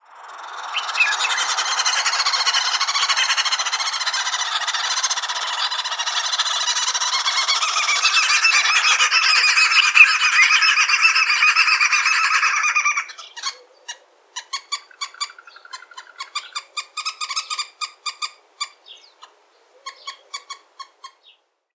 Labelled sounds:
Green Wood Hoopoe (Phoeniculus purpureus)
- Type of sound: call
- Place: Klerksdorp, Southern DC, North West, South Africa
- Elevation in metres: 1400
- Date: 2019-09-05 06:00
- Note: Flock calling in tall trees